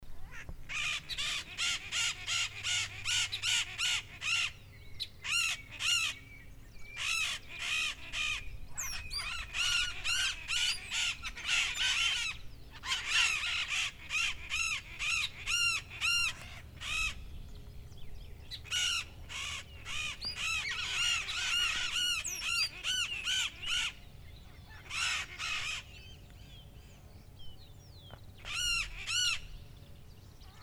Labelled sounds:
Blue-crowned Parakeet (Thectocercus acuticaudatus)
- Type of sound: call
- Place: Reserva Pedro Luro, Toay, La Pampa, Argentina
- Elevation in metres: 190
- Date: 2011-11-13 08:00